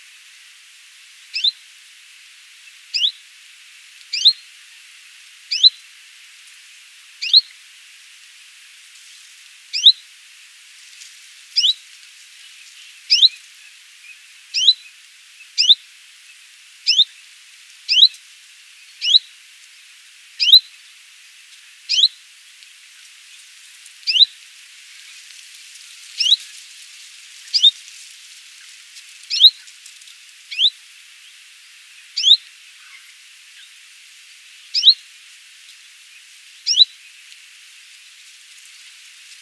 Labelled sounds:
Common Chiffchaff (Phylloscopus collybita)
- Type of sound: call
- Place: Vauvert, Gard, Occitanie, France
- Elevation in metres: 0
- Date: 2017-02-24 17:00